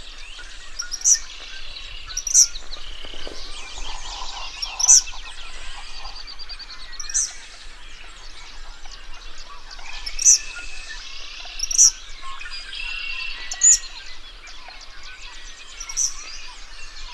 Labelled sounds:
Eastern Kingbird (Tyrannus tyrannus)